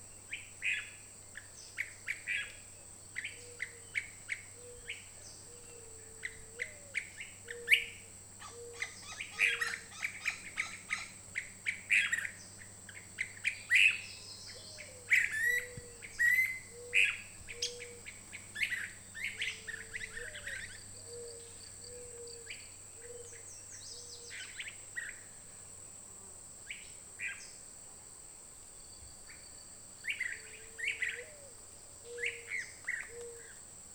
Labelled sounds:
Brown-crested Flycatcher (Myiarchus tyrannulus)
- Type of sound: call